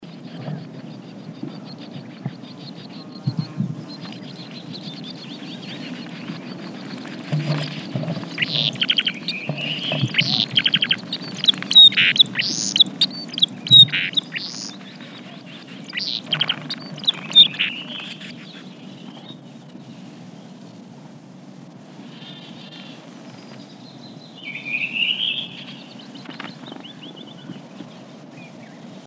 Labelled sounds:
Willow Tit (Poecile montanus)
- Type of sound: Courtship song
- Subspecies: borealis
- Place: Slettjord, Skjomen, Narvik, Norway
- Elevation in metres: 100
- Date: 1967-05-22 02:30
- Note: The thrilling courtship song is very allike the other paridae species. The song has a low amplitude